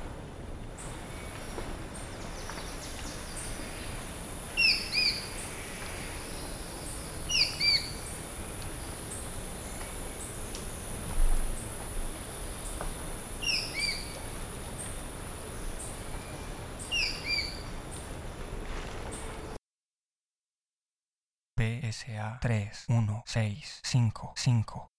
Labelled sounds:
White-flanked Antwren (Myrmotherula axillaris)
- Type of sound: song